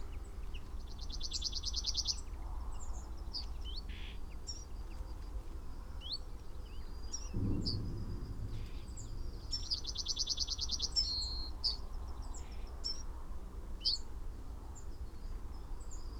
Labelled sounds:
Common Chiffchaff (Phylloscopus collybita)